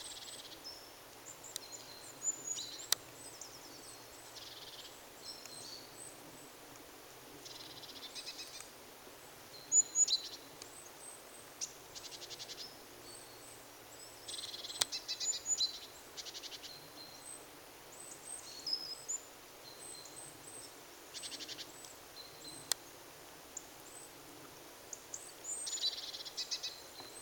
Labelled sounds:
Eurasian Blue Tit (Cyanistes caeruleus)